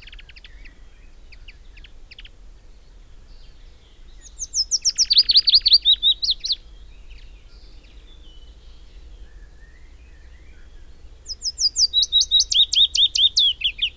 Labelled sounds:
Willow Warbler (Phylloscopus trochilus)
- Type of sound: song